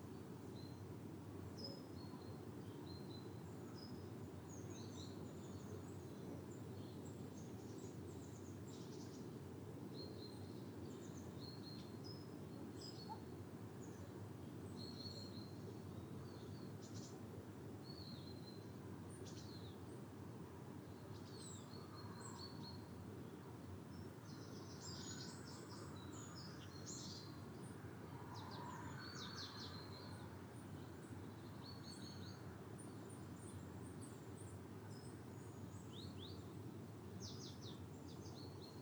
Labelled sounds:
Eurasian Blue Tit (Cyanistes caeruleus)
- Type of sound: call